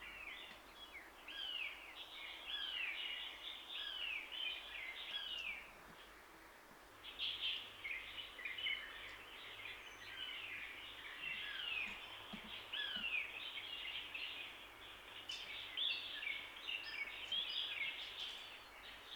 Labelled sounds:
Eastern Buzzard (Buteo japonicus)
- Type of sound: call